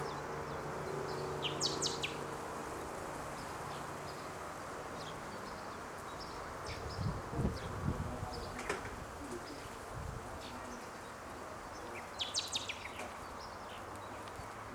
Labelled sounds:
Common Blackbird (Turdus merula)
- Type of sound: call
- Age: juvenile
- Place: Wijk bij Duurstede, Wijk bij Duurstede, Utrecht, Netherlands
- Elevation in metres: 4
- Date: 2020-05-29 16:37
- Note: Bird seen (juvenile), although hidden between leaves of a tree in a neighbouring backyard. Quite explosive calls, given at well spaced intervals (minutes). ID, see e.g. XC548442, XC548444, XC548445. Same bird as XC563094 and XC563098